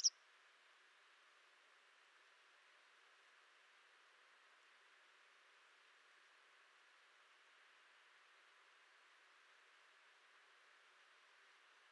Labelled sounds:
Slate-colored Fox Sparrow (Passerella schistacea)
- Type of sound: song